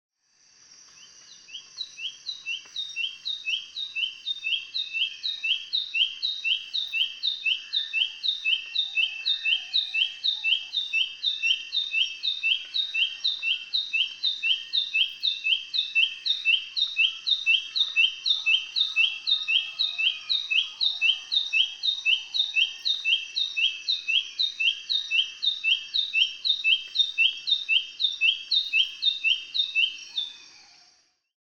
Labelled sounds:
Little Spiderhunter (Arachnothera longirostra)
- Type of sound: song
- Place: Rainforest Discovery Center, Sepilok, Sabah, Borneo, Malaysia
- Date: 2017-02-10 06:00